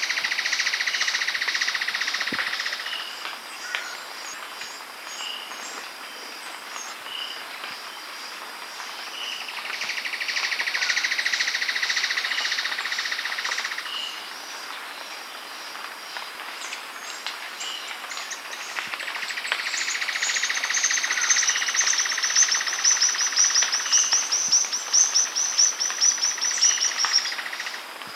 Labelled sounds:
Alagoas Foliage-gleaner (Philydor novaesi)